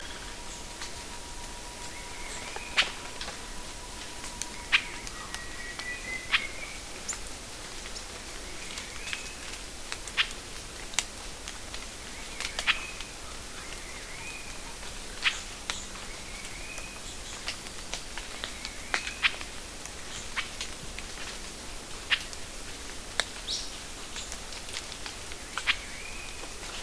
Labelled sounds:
Diademed Tanager (Stephanophorus diadematus)
- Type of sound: call
- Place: Serra da Graciosa, Paraná, Brazil
- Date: 2004-08-08 07:30
- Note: ID certainty 100%. (Archiv. tape 333 side A track 8 seq. A)